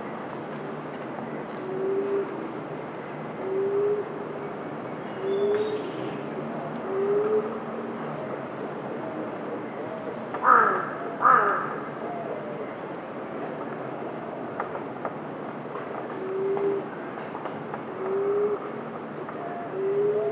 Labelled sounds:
Common Emerald Dove (Chalcophaps indica)
- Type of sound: song